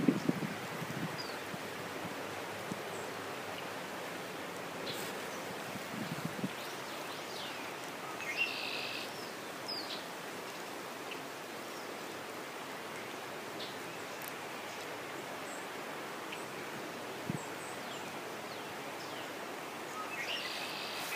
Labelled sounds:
Red-winged Blackbird (Agelaius phoeniceus)